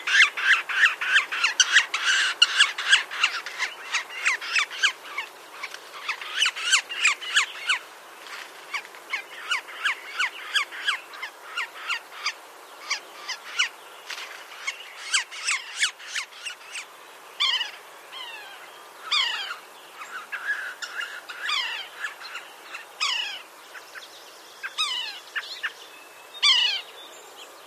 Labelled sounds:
Yellow-bellied Sapsucker (Sphyrapicus varius)
- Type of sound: call
- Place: Tanglewood Lane, Cincinnati, Ohio, United States
- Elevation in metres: 260
- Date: 2005-04-16 10:05
- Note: Filtering: Bass roll-off below about 550 Hz Habitat: suburban yard; trees, lawn Behavior: 2 adult by season (1 male, 1 female) chasing on trunk of small shrub and on the ground. Eventually separated and then exchanged typical calls